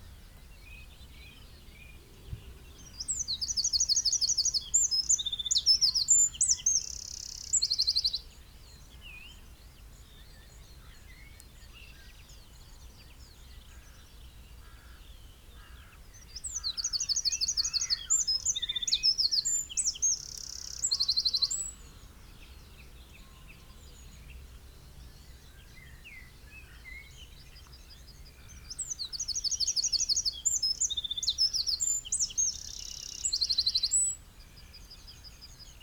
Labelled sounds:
Eurasian Wren (Troglodytes troglodytes)
- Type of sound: song